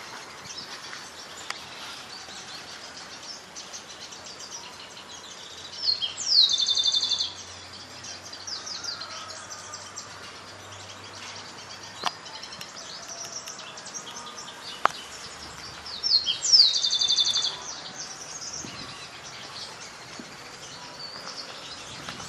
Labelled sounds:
Olivaceous Siskin (Spinus olivaceus)
- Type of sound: call